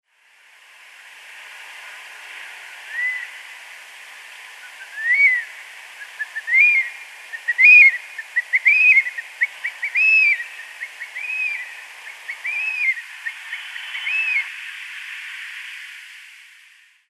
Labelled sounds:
Black Hawk-Eagle (Spizaetus tyrannus)
- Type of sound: flight call, song
- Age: adult
- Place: Parque Provincial Urugua-i, (seccional 101), depto General Belgrano, Misiones, Argentina
- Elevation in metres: 360
- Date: 2005-06-04 11:30
- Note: Individuo en vuelo circular sobre el parquizado del Parque Provincial Urugua-i de la seccional de Guardaparques, sobre ruta 101. Este registro fue publicado en Bodrati A & Cockle K (2006) New records of rare and threatened birds from the Atlantic birds of Misiones, Argentina. Cotinga 26:20-24